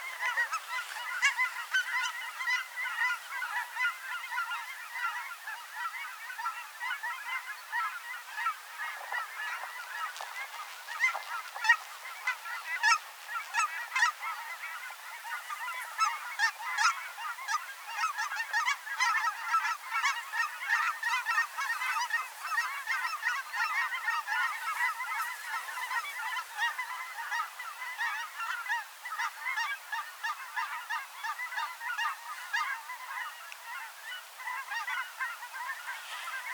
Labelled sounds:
Cackling Goose (Branta hutchinsii)
- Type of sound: call
- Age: adult
- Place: NW Rentenaar Rd, Sauvie Island, Columbia County, Oregon, United States
- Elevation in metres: 0
- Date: 2021-04-10 10:40